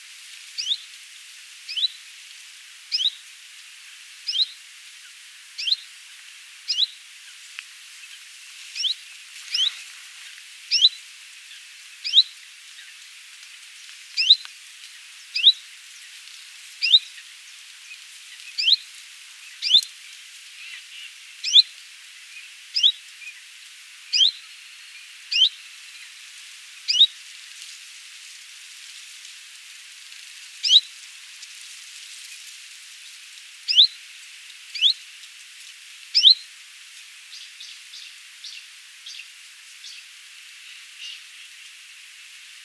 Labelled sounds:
Common Chiffchaff (Phylloscopus collybita)
- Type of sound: call